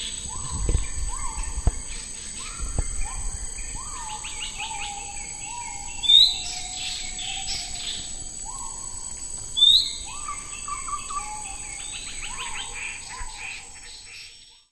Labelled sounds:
Malayan Black-capped Babbler (Pellorneum nigrocapitatum)
- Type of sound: call